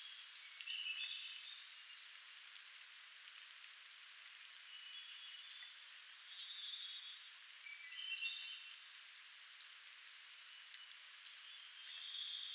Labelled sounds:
Song Sparrow (Melospiza melodia)
- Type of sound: song